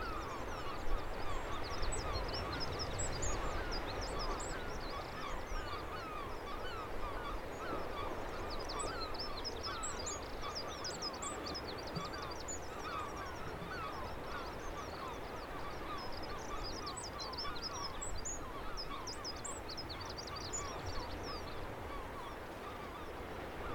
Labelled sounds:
European Herring Gull (Larus argentatus)